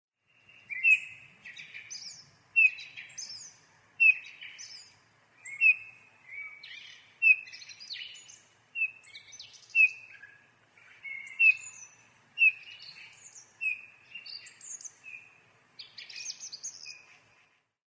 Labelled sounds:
Eurasian Bullfinch (Pyrrhula pyrrhula)
- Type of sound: call
- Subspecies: pyrrhula
- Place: Nåsten, Uppland, Sweden
- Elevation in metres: 50
- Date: 2011-05-01 16:00